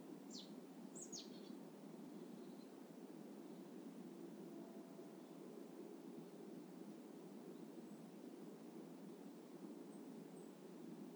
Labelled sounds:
Marsh Tit (Poecile palustris)